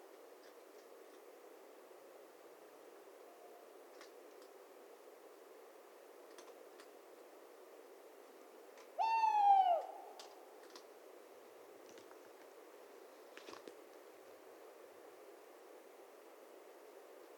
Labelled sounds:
Tawny Owl (Strix aluco)
- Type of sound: song